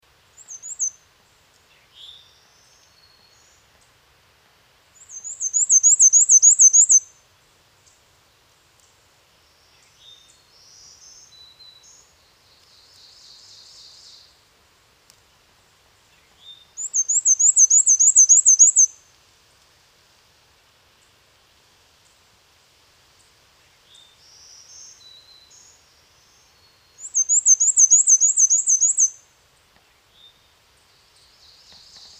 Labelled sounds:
Black-and-white Warbler (Mniotilta varia)
- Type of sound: song
- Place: Fayette Co., West Virginia, United States
- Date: 2010-07-06 08:20